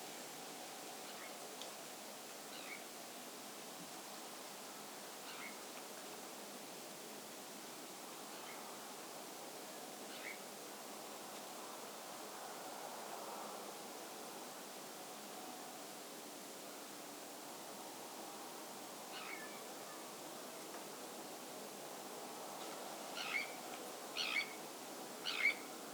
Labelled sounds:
Sandwich Tern (Thalasseus sandvicensis)
- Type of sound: call, flight call, nocturnal flight call
- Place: Knott End-on-Sea, Fylde, Lancashire, England, United Kingdom
- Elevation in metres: 0
- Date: 2020-09-01 00:01